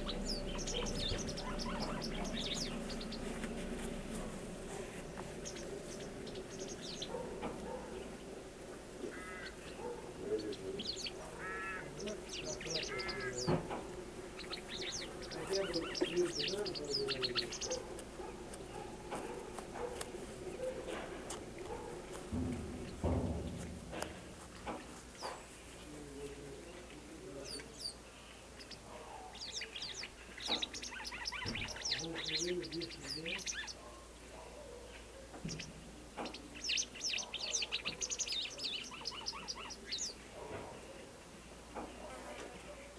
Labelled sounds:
White Wagtail (Motacilla alba)